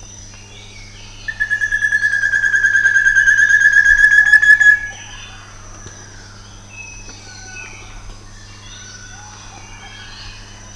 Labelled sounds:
Black-headed Antthrush (Formicarius nigricapillus)
- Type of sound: song